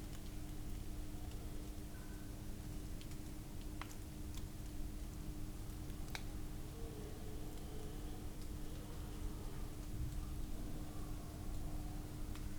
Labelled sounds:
Tawny Owl (Strix aluco)
- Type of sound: call